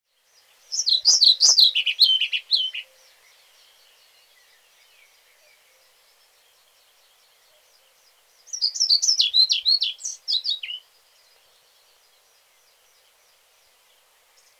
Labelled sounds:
European Pied Flycatcher (Ficedula hypoleuca)
- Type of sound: song
- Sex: male
- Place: Hornborgasjön, Västra Götaland, Sweden
- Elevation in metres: 120
- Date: 1965-06-05 00:00